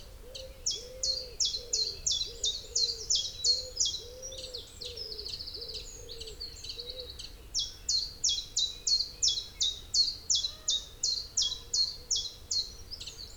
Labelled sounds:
Common Chiffchaff (Phylloscopus collybita)
- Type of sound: song